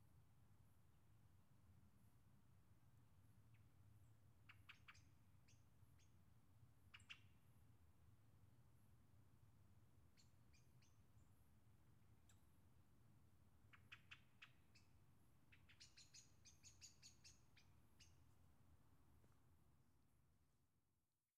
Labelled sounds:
Common Blackbird (Turdus merula)
- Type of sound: alarm call